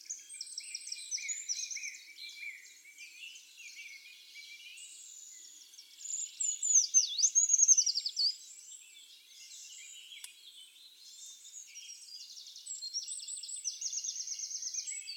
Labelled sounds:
Eurasian Treecreeper (Certhia familiaris)
- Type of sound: song